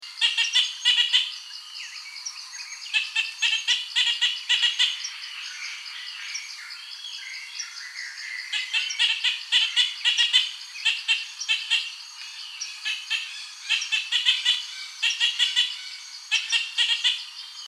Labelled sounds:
Puff-throated Bulbul (Alophoixus pallidus)
- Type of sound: song
- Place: Vietnam